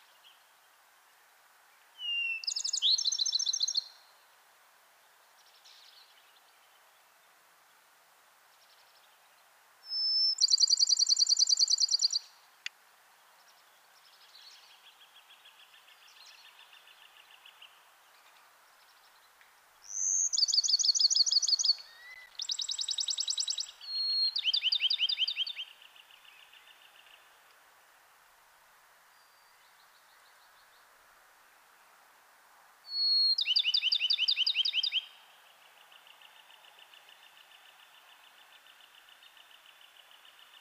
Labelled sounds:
Bachman's Sparrow (Peucaea aestivalis)
- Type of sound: song